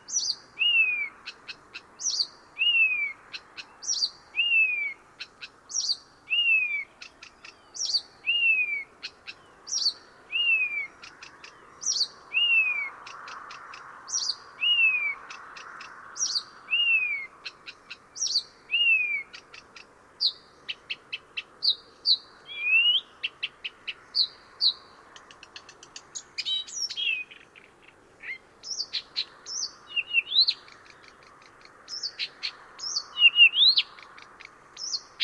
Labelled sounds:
Blyth's Reed Warbler (Acrocephalus dumetorum)